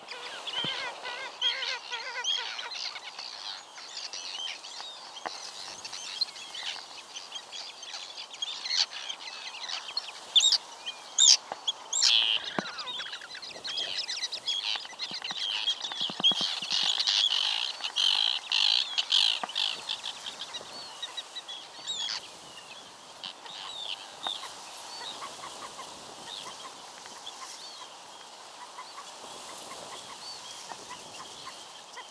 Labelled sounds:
Horned Grebe (Podiceps auritus)
- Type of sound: song
- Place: Northeastern Region, Iceland
- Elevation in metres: 40
- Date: 2018-07-27 06:00